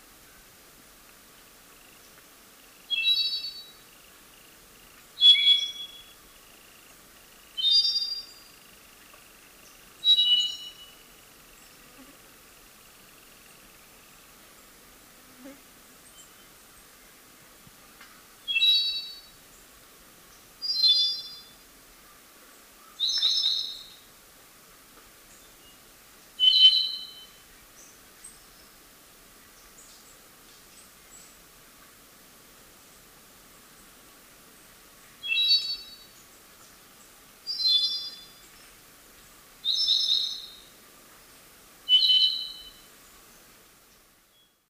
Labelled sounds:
Andean Solitaire (Myadestes ralloides)
- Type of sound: song